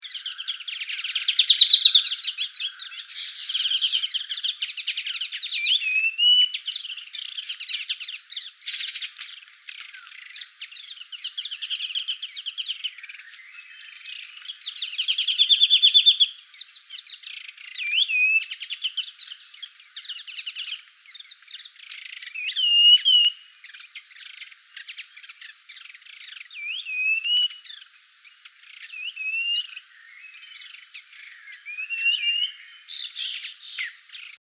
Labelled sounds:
Scaly-crowned Babbler (Malacopteron cinereum)
- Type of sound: call
- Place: Cat Tien National Park, Cochinchina, Vietnam
- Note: Small party